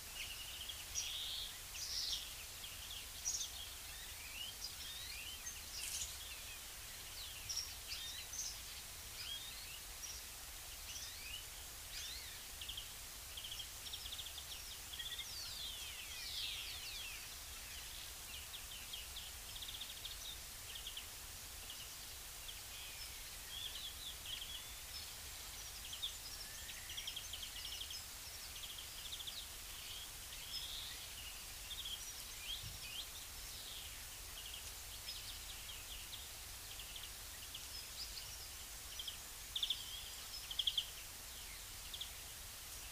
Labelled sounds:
European Greenfinch (Chloris chloris)
- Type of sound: subsong